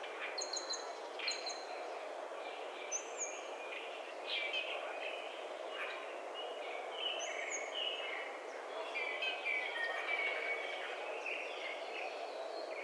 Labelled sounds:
Chinese Blackbird (Turdus mandarinus)